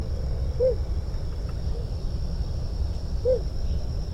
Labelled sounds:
Russet-crowned Motmot (Momotus mexicanus)
- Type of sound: song
- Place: CAmino a los limones Tlayecac Morelos, Mexico
- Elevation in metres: 1400
- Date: 2016-07-13 08:00